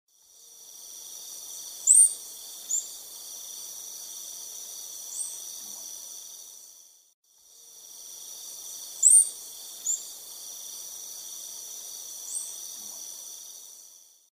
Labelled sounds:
Lafresnaye's Piculet (Picumnus lafresnayi)
- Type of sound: call
- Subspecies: lafresnayi
- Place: Zamora-Chinchipe: Between Zumba and El Chorro, Ecuador
- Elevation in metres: 670